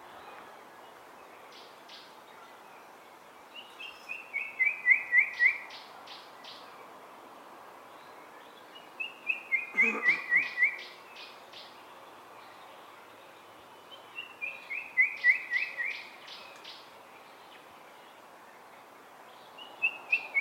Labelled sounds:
Olive Bushshrike (Chlorophoneus olivaceus)
- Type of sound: song